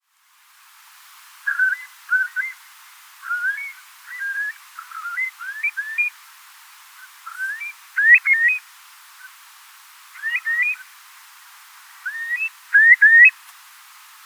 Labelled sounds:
Eurasian Curlew (Numenius arquata)
- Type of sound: call
- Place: Helmsand, Elpersbuettel, Dithmarschen, Germany
- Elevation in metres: 0
- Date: 2009-01-02